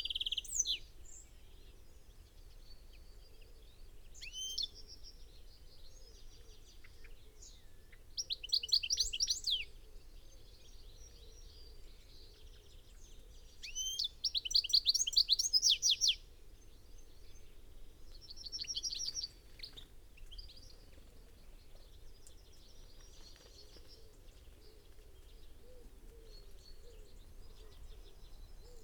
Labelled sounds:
European Goldfinch (Carduelis carduelis)
- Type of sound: song